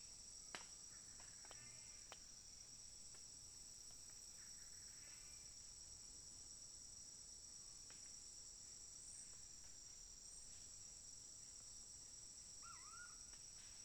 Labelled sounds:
Blue-backed Manakin (Chiroxiphia pareola)
- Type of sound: call